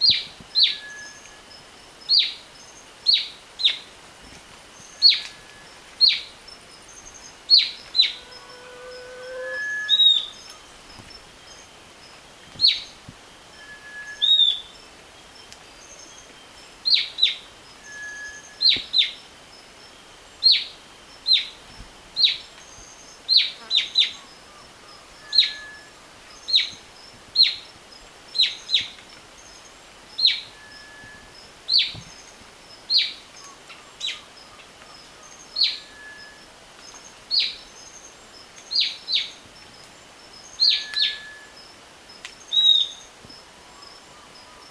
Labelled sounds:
Dot-winged Antwren (Microrhopias quixensis)